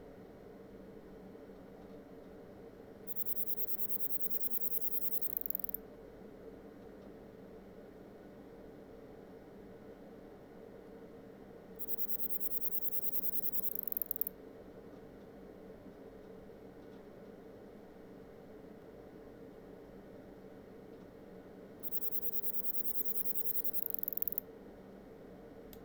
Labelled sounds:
Platycleis affinis
- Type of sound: calling song
- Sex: male
- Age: adult
- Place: Strouma valley: 2 km N of Hursovo village, Bulgaria
- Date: 2008-07-08 20:10
- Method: studio recording